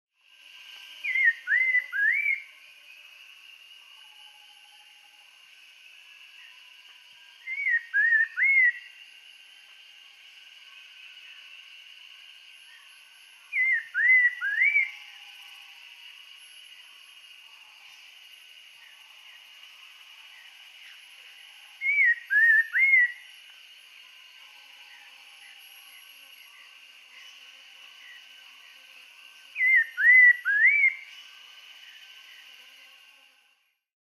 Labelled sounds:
Abbott's Babbler (Malacocincla abbotti)
- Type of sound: song
- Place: Swamp loop. Taman Negara, Pahang, Malaysia
- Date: 2014-06-04 07:00